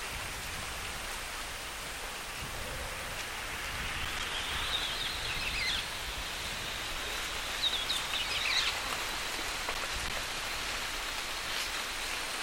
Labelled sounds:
Moluccan Cuckooshrike (Coracina atriceps)
- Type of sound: call